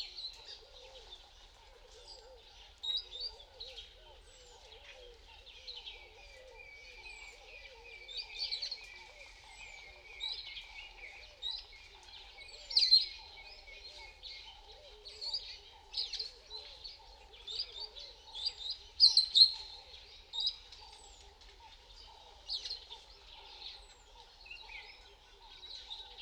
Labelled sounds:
Meyer's Parrot (Poicephalus meyeri)
- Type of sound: call